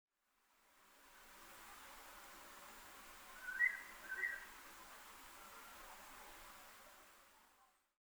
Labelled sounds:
Fairy Pitta (Pitta nympha)
- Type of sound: nocturnal song
- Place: Tianlin Community, Shanghai, China
- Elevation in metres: 10
- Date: 2022-05-25 00:44